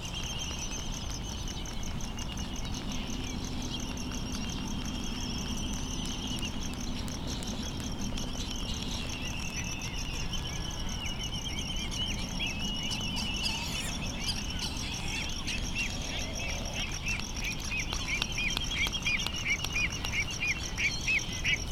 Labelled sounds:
Laysan Albatross (Phoebastria immutabilis)